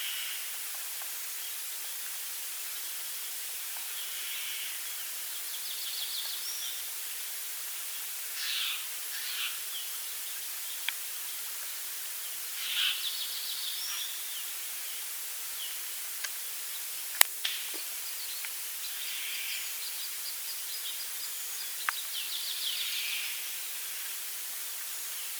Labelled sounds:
Steller's Jay (Cyanocitta stelleri)
- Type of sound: call